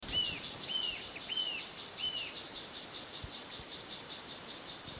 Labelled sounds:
Grey-capped Tyrannulet (Phyllomyias griseocapilla)
- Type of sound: song
- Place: Araponga, Minas Gerais, Brazil
- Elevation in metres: 950
- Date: 2013-01-06 09:00